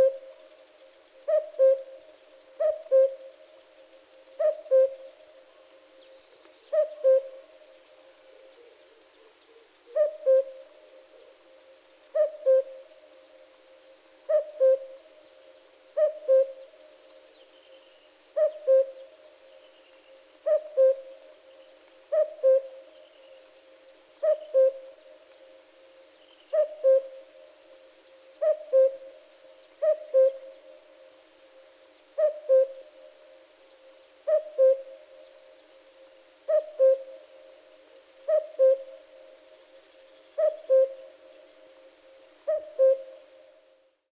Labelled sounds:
Common Cuckoo (Cuculus canorus)
- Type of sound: song